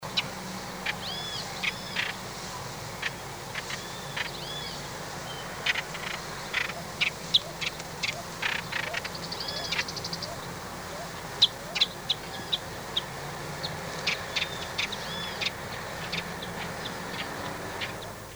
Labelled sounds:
Greyish Baywing (Agelaioides badius)
- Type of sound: call
- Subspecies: badius
- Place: Tucumán town, Tucumán, Argentina
- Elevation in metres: 416
- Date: 1984-01-29